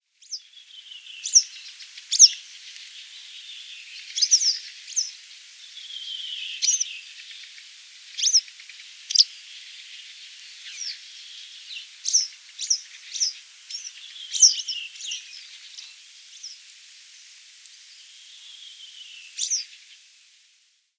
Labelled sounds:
Western Yellow Wagtail (Motacilla flava)
- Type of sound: call
- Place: Järpen, Åre Municipality, Jämtlands län, Sweden
- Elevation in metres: 320
- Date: 2015-05-17 07:00